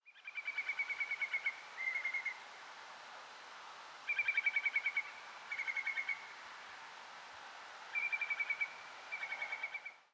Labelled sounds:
Eurasian Whimbrel (Numenius phaeopus)
- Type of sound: duet, nocturnal flight call
- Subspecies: phaeopus
- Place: Montfoort, Montfoort, Utrecht, Netherlands
- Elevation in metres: 0
- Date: 2022-05-01 00:27
- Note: Opname iets versterkt, high-passfilter gebruikt